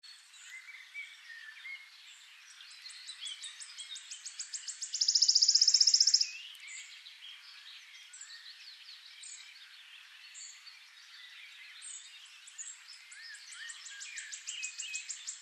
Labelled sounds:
Wood Warbler (Phylloscopus sibilatrix)
- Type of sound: song
- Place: Haaksbergen, Haaksbergen, Overijssel, Netherlands
- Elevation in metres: 30
- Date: 2012-05-13 07:00